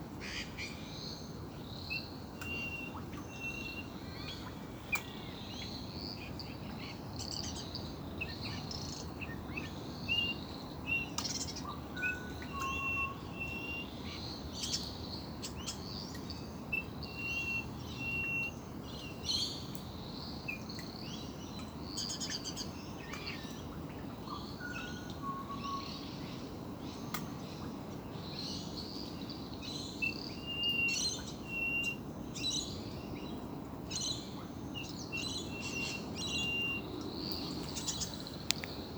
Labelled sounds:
Little Grassbird (Poodytes gramineus)